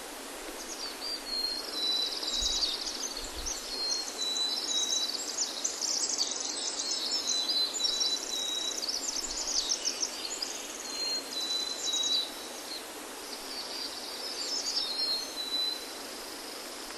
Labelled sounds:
Mountain Chickadee (Poecile gambeli)